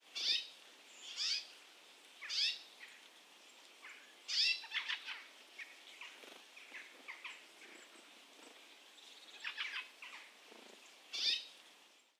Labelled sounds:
Brambling (Fringilla montifringilla)
- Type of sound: call
- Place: Underhill Farm, Peak National Park, Staffordshire, England, United Kingdom
- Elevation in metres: 340
- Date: 2018-10-26 11:00
- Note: HIGH IN BEECH TREE / WITH FILDFARES, REDWING, PLUS INFLUX OF CHAFFINCH - STEREO XY